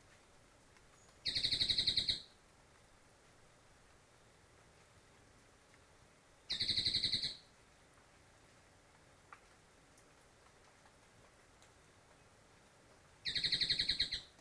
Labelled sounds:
Silvery-fronted Tapaculo (Scytalopus argentifrons)
- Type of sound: song